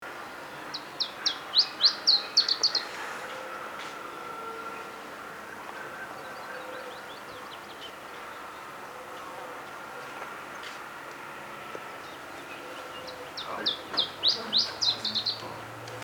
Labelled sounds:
Iberian Chiffchaff (Phylloscopus ibericus)
- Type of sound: song
- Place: Pinneberg (near Heligoland), Schleswig-Holstein, Germany
- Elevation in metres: 20
- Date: 2011-05-06 10:00
- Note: accepted by DSK